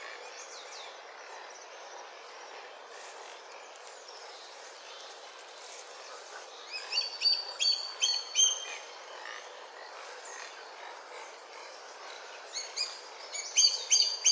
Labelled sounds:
Common Black Hawk (Buteogallus anthracinus)
- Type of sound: song